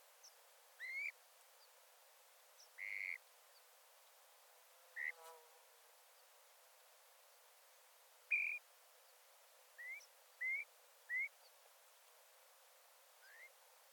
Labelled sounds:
Eurasian Dotterel (Charadrius morinellus)
- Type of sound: call
- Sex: male
- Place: Femundsmarka, Norway
- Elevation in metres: 1000
- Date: 2014-07-02 09:30
- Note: Calls from a male on the ground. Female and chicks were nearby. Recorded two minutes after XC205536 when he was pretending to be injured. During this recording he was standing normally. Wind noise filtered